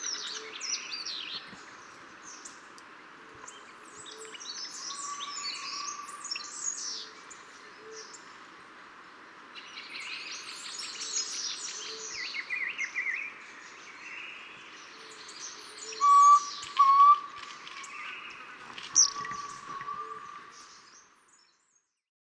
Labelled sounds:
White-throated Antpitta (Grallaria albigula)
- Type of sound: song